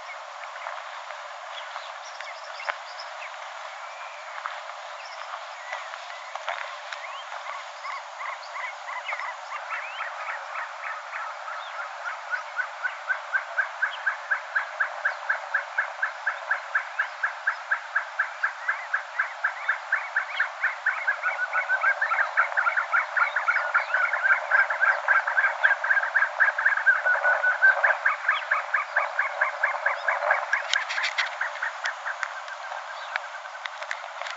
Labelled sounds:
Russet-throated Puffbird (Hypnelus ruficollis)